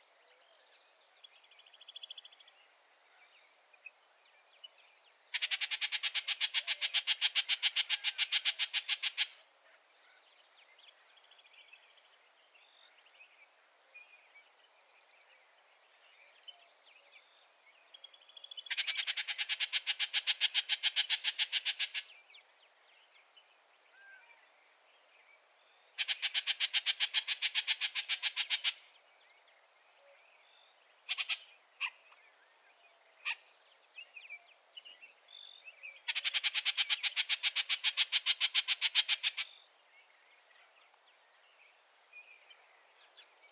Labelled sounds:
Bullock's Oriole (Icterus bullockii)